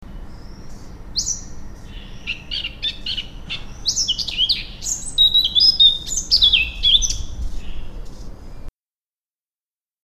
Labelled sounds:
Eurasian Blackcap (Sylvia atricapilla)
- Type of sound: song
- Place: Montpellier ville, derriere la gare SNCF, France
- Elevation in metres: 60
- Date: 2009-06-07
- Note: imitation of Spotted Flycatcher and acrocephalus arundinaceus